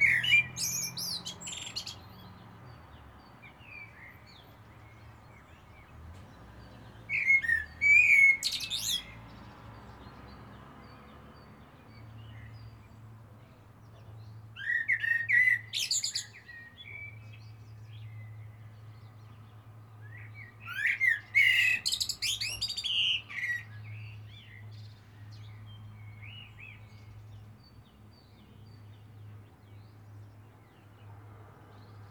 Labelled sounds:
Common Blackbird (Turdus merula)
- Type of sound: song